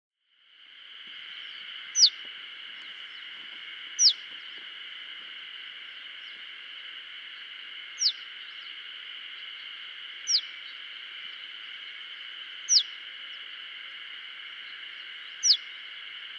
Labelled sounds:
Russet Sparrow (Passer cinnamomeus)
- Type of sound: call
- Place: Oketo area, Hokkaido, Japan
- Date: 2015-06-02 11:00